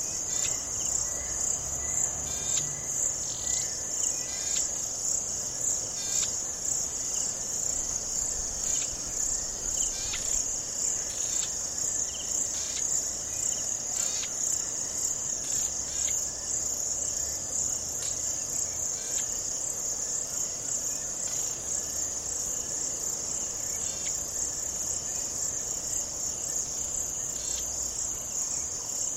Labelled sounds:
Grey-backed Camaroptera (Camaroptera brevicaudata)
- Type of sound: song
- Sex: female, male
- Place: Hwange, Matabeleland North, Zimbabwe
- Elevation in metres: 950
- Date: 2014-11-18 18:30